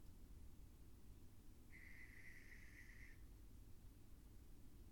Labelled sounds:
Western Barn Owl (Tyto alba)
- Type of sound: nocturnal flight call
- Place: Headington, Oxford, Oxfordshire, England, United Kingdom
- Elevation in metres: 90
- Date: 2020-09-16 01:30
- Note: Recorded using Tascam DR-05x